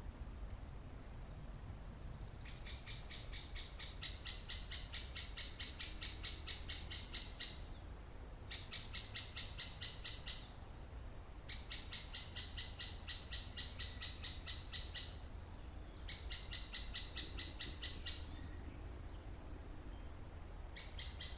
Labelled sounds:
Middle Spotted Woodpecker (Dendrocoptes medius)
- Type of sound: call